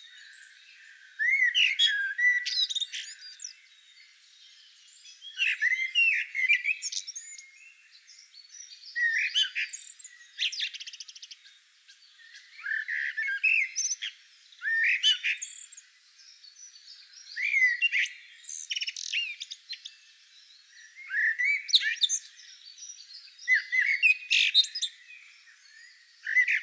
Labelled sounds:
Common Blackbird (Turdus merula)
- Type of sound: song